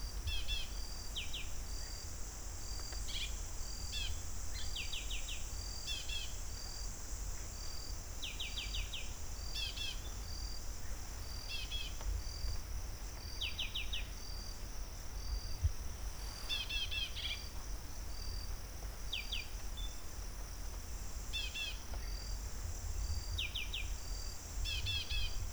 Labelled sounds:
Orange-bellied Euphonia (Euphonia xanthogaster)
- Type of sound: call
- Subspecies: xanthogaster
- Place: Rio Bonito, Rio de Janeiro, Brazil
- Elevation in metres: 500
- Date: 2020-02-29 09:30